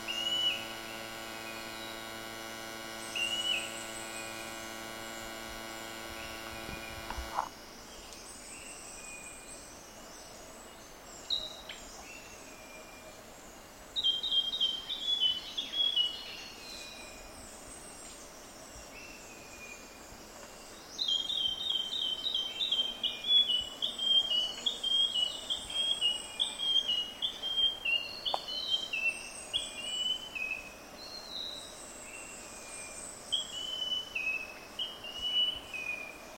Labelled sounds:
White-eared Tailorbird (Orthotomus cinereiceps)
- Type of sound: song